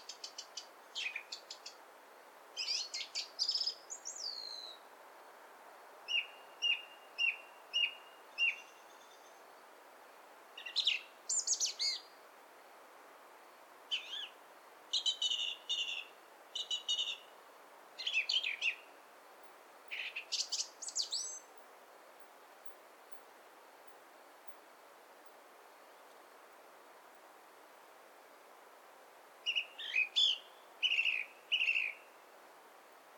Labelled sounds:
Song Thrush (Turdus philomelos)
- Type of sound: song